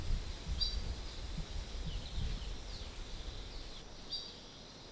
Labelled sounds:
Cardinal Myzomela (Myzomela cardinalis)
- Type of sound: call
- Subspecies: cardinalis
- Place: Nusemetu conservation area, Vanuatu
- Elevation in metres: 240
- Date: 2020-09-20 08:30